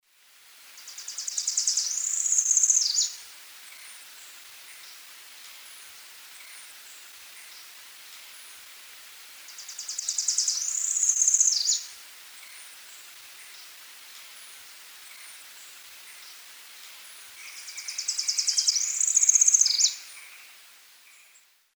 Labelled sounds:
Tropical Parula (Setophaga pitiayumi)
- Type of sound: song
- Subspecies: alarum
- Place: Napo: 'Cabañas San Isidro', 1-2 km SW Cosanga, Ecuador
- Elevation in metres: 2100
- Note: Moore et al. 2013: Bird Sounds of Ecuador DVD First phrase looped once